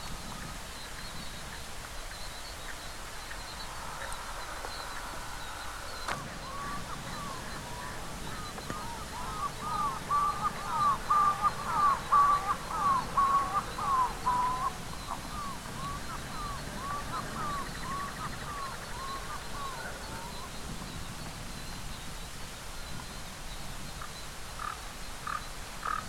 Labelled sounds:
Giant Snipe (Gallinago undulata)
- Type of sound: ID certainty 100%. (Archiv. tape 381 side A track 17 seq. B)